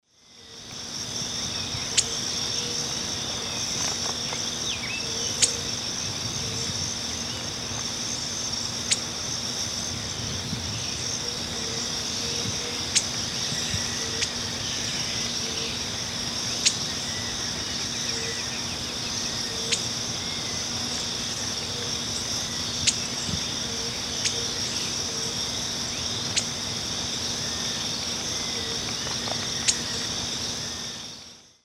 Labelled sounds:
Black-faced Tanager (Schistochlamys melanopis)
- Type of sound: call
- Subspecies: grisea
- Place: Zamora-Chinchipe: El Chorro area, SE of Zumba, Ecuador
- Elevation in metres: 850